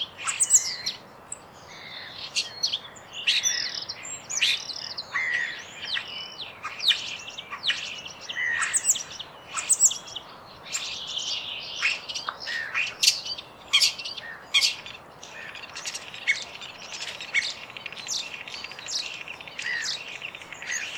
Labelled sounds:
Common Starling (Sturnus vulgaris)
- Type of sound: song